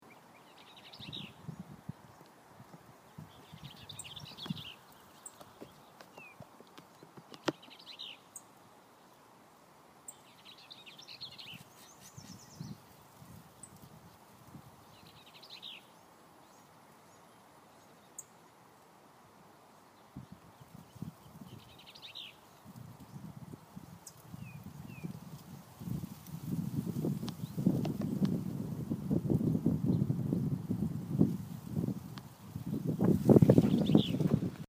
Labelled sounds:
Bell's Vireo (Vireo bellii)
- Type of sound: song
- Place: San Diego, San Diego County, California, United States
- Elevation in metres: 100
- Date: 2016-06-05 12:52
- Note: I was attempting to pick out the bird in the arroyo willow closest to the trail, but I did not find it. I did however see a Song Sparrow and Warbling Vireo in the same tree